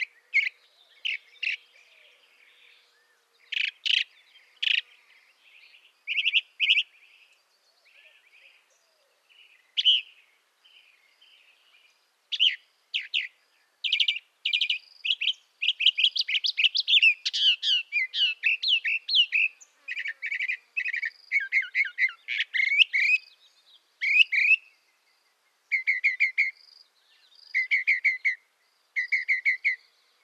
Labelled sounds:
Northern Mockingbird (Mimus polyglottos)
- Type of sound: song